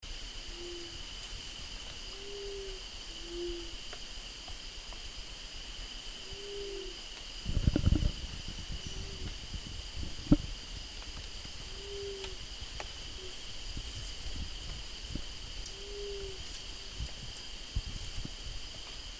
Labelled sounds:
White-throated Quail-Dove (Zentrygon frenata)
- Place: RNA Arrierito Antioqueño, Anorí, Antioquia, Colombia
- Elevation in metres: 1750
- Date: 2010-07-29 9:50